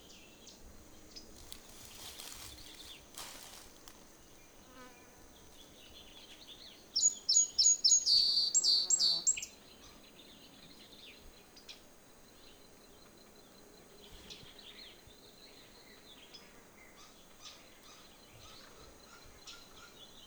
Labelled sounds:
Song Sparrow (Melospiza melodia)
- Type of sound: song